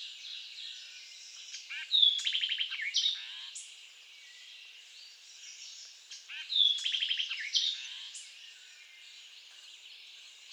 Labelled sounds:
White-eyed Vireo (Vireo griseus)
- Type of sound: dawn song